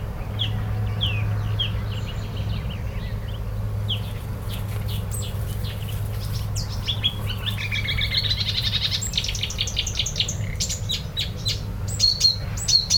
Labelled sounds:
Marsh Warbler (Acrocephalus palustris)
- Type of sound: song